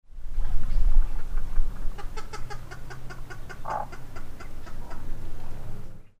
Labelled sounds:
Green Heron (Butorides virescens)
- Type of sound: call
- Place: Naples, Collier County, Florida, United States
- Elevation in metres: 0
- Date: 2022-02-27 14:38